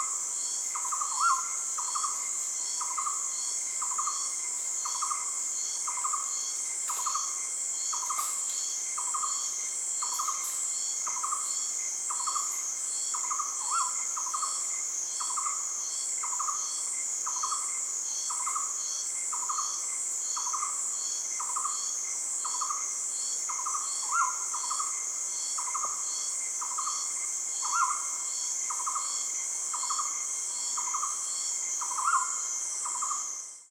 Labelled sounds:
Indochinese Barbet (Psilopogon annamensis)
- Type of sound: song